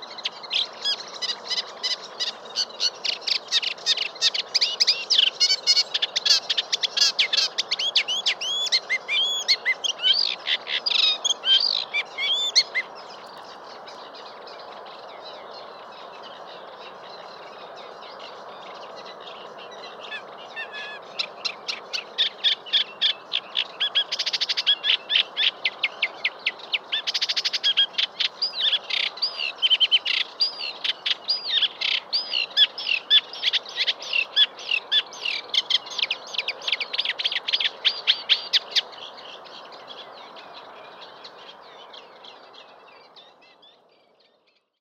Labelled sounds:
Eurasian Reed Warbler (Acrocephalus scirpaceus)
- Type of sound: song